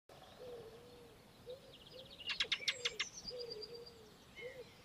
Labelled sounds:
Ring Ouzel (Turdus torquatus)
- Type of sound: call
- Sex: male
- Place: Oder-Spree (near Storkow (Mark)), Brandenburg, Germany
- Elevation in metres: 40
- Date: 2019-04-26 05:56